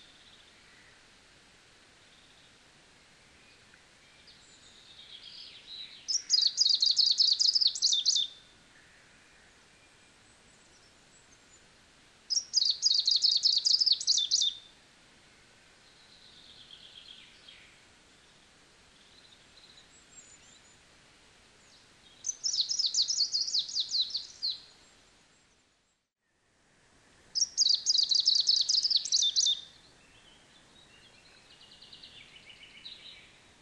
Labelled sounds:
Greenish Warbler (Phylloscopus trochiloides)
- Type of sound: song